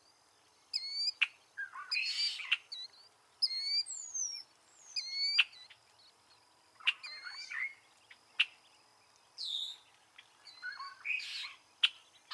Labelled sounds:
Red-winged Blackbird (Agelaius phoeniceus)